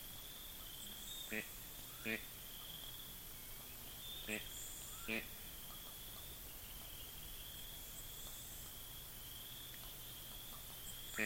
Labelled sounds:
Gadwall (Mareca strepera)
- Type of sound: call
- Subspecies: strepera
- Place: Foam Lake No. 276 (near Margo), Division No. 10, Saskatchewan, Canada
- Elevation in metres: 550
- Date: 2014-06-22 03:00